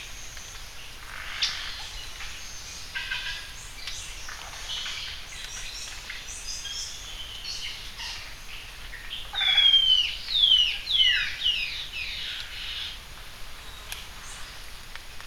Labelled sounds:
Bare-eyed Antbird (Rhegmatorhina gymnops)
- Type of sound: song